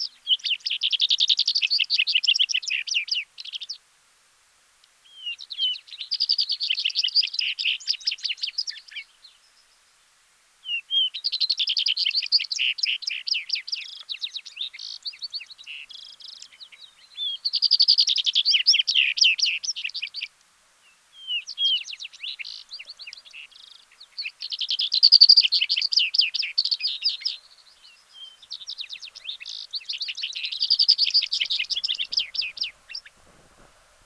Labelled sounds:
Vesper Sparrow (Pooecetes gramineus)
- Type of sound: song